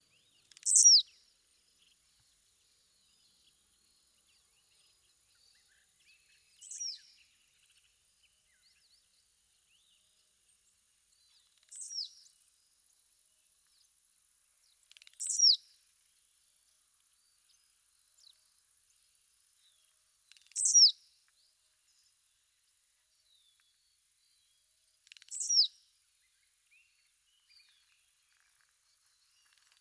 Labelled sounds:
Blue-black Grassquit (Volatinia jacarina)
- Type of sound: song
- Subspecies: splendens
- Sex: male
- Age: adult
- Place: Santo Tomás Mazaltepec, San Andrés Zautla, Oaxaca, Mexico
- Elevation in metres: 1700
- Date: 2023-06-27 07:46